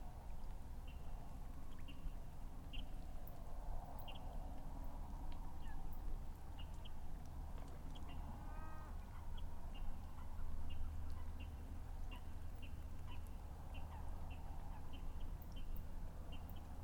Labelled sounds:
Water Rail (Rallus aquaticus)